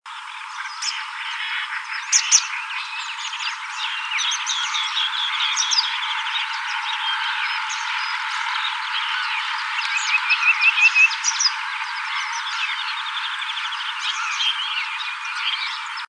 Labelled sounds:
Grey-breasted Prinia (Prinia hodgsonii)
- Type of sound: call
- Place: Nyaung-U, Mandalay Region, Myanmar
- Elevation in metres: 70
- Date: 2018-03-31 07:00